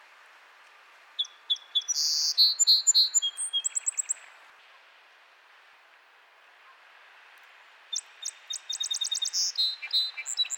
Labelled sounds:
Song Sparrow (Melospiza melodia)
- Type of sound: song
- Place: Hoboken, Hudson County, New Jersey, United States
- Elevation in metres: 0
- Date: 2017-04-19 11:30